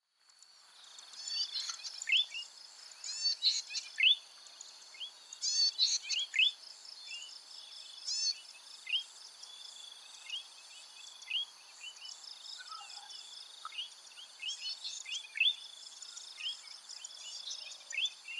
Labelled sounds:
Golden-headed Cisticola (Cisticola exilis)
- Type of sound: song
- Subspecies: equicaudatus
- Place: Nong Beuak, Vientiane Prefecture, Laos
- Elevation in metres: 170
- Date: 2021-05-02 06:45
- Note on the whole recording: Singing from dense mimosa stands in marshy area; not seen singing but a male flew off from this patch shortly after I made this recording